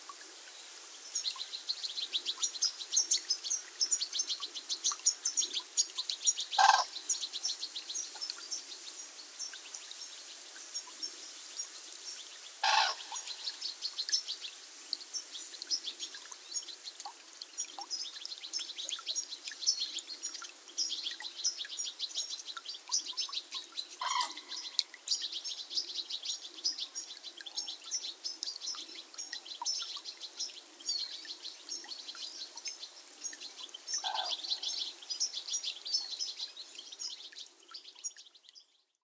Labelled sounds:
Common Crane (Grus grus)
- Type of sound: flight call